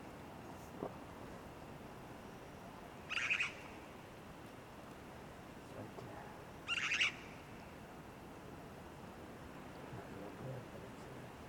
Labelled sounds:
White-fronted Amazon (Amazona albifrons)
- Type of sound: call
- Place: Reserva El Jaguar, Jinotega, Nicaragua
- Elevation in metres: 1300
- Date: 2017-03-05 17:35